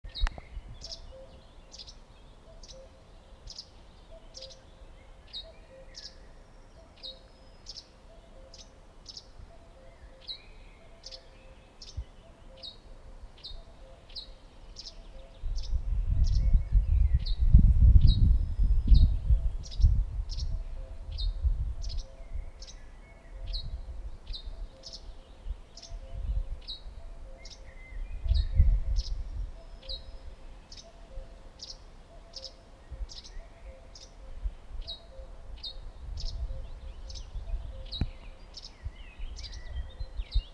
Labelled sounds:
White Wagtail (Motacilla alba)
- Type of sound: song
- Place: Gmina Wyry (near Wyry), mikołowski, śląskie, Poland
- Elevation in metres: 260
- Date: 2018-05-24 18:30